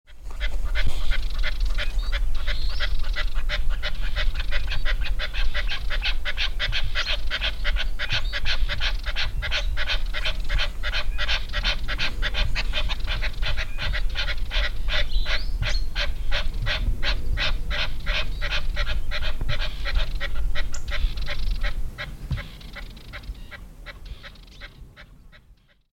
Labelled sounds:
Egyptian Goose (Alopochen aegyptiaca)
- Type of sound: call
- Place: sierra de Andujar, La Lancha (Andalucia), Spain
- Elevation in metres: 420
- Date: 2013-02-05